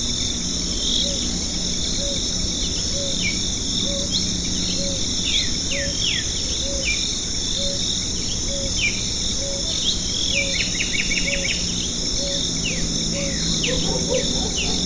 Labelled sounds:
Black-striped Sparrow (Arremonops conirostris)
- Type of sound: song